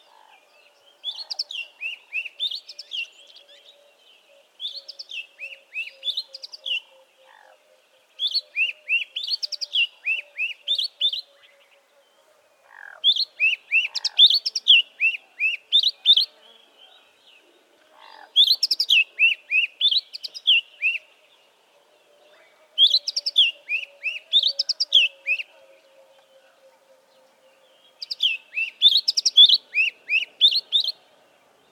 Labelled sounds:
White-browed Scrub Robin (Cercotrichas leucophrys)
- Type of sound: song